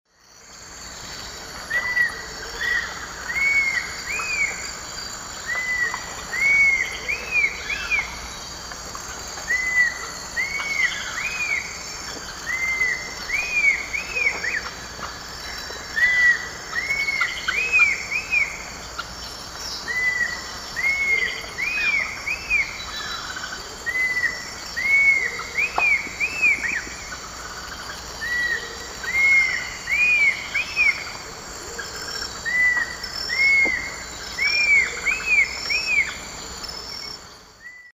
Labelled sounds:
Cinnamon Attila (Attila cinnamomeus)
- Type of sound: song
- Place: Sucumbíos: 'La Selva Jungle Lodge', n bank Río Napo, Ecuador
- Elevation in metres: 220